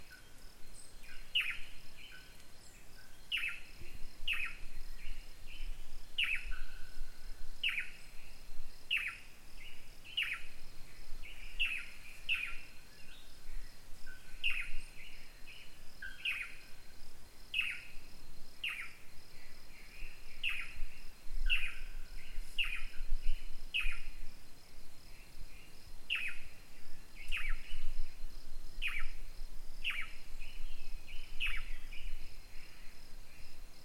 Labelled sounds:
Blue Manakin (Chiroxiphia caudata)
- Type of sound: song
- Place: Rio Bonito de Baixo - Nova Friburgo - RJ, Brazil
- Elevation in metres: 850
- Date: 2015-08-29 15:30